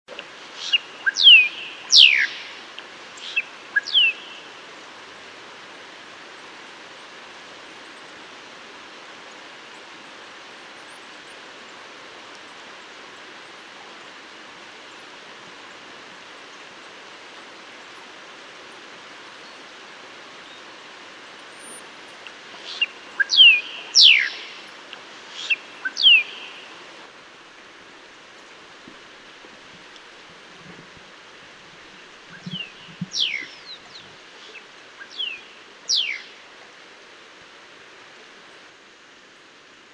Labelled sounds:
Melodious Blackbird (Dives dives)
- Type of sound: song
- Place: Campamento El Triunfo, Chiapas, Mexico
- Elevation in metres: 1900
- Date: 2015-03-24 16:36
- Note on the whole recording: in clearing in rain; interval shortened at 0:27 and 0:36